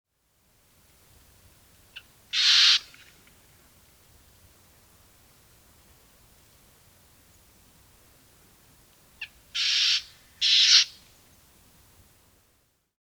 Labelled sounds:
Algerian Nuthatch (Sitta ledanti)
- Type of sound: call
- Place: Djimla, Jijel Province, Algeria
- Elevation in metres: 550
- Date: 2018-12-20 09:00
- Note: A couple of harsh calls from a male moving high in a tall oak. Individual #3 recorded that morning